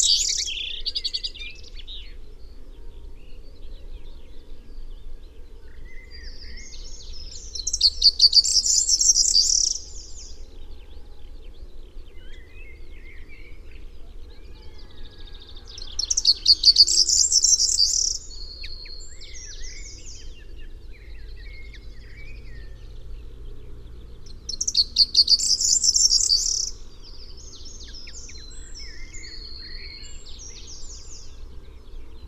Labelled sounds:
Corn Bunting (Emberiza calandra)
- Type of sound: song